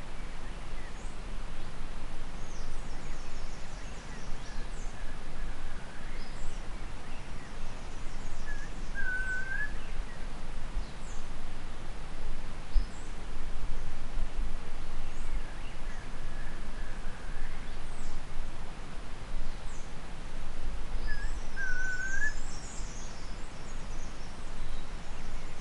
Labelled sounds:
Watkins's Antpitta (Grallaria watkinsi)
- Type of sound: call